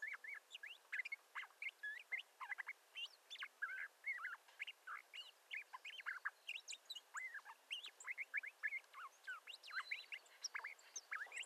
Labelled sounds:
Curve-billed Thrasher (Toxostoma curvirostre)
- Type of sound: whisper song